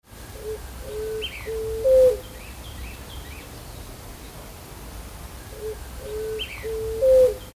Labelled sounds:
West Peruvian Dove (Zenaida meloda)
- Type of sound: song
- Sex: male
- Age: adult
- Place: La Florida, Santiago, Región Metropolitana, Chile
- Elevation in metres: 700
- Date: 2021-01-01 09:00